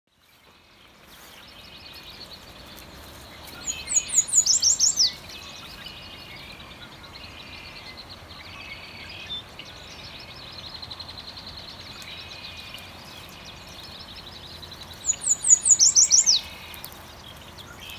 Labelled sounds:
American Yellow Warbler (Setophaga aestiva)
- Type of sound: song
- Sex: male
- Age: adult
- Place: Crane Hollow Rd at St Vrain Creek, United States
- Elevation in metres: 1600
- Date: 2020-05-14 7:55
- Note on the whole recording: Male singing from Cottonwood near a stream